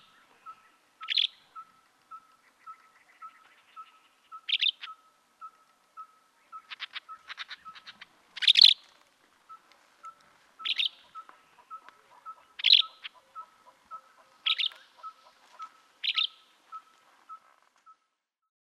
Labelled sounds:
Brown-tailed Rock Chat (Oenanthe scotocerca)